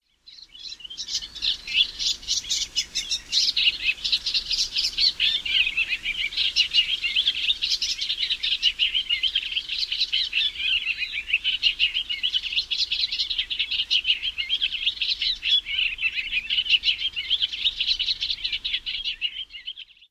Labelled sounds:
Eastern Olivaceous Warbler (Iduna pallida)
- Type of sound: song
- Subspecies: elaeica
- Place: Göksü delta, Turkey
- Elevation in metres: 0
- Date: 2007-05-21 07:00